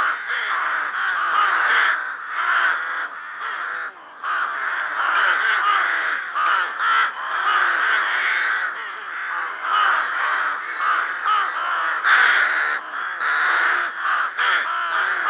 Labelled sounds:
Rook (Corvus frugilegus)
- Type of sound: call